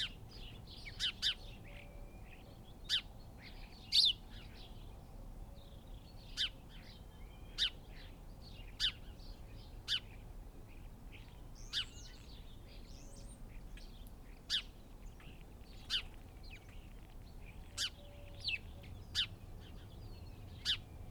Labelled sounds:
House Sparrow (Passer domesticus)
- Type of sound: call